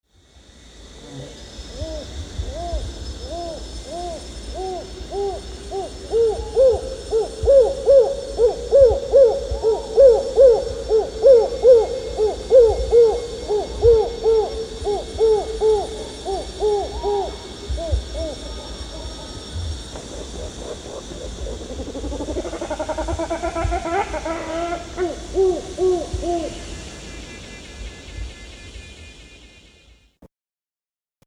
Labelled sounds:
White-crowned Hornbill (Berenicornis comatus)
- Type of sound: call, song
- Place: Danum Valley, Sabah, Borneo, Malaysia
- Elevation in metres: 240